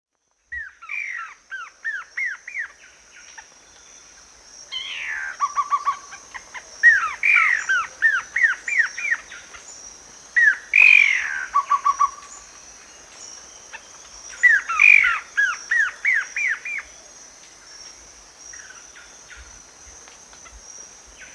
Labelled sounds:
Riparian Antbird (Cercomacroides fuscicauda)
- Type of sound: song
- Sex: female, male
- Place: Madre Selva, Loreto, Peru
- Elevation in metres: 100